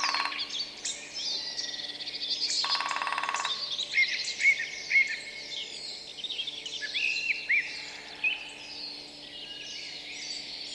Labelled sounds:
Lesser Spotted Woodpecker (Dryobates minor)
- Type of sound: drumming